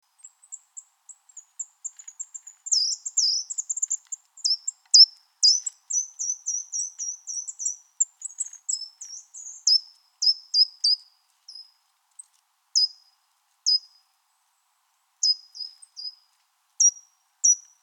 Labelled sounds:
Short-toed Treecreeper (Certhia brachydactyla)
- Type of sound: call, song
- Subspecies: brachydactyla
- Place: Forêt de Fontainebleau (near Fontainebleau), Seine-et-Marne, Île-de-France, France
- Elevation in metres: 140
- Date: 2016-02-25 12:30
- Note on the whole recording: Classical calls, mostly. Also few short calls and song, faint by a bird not focused in the parabola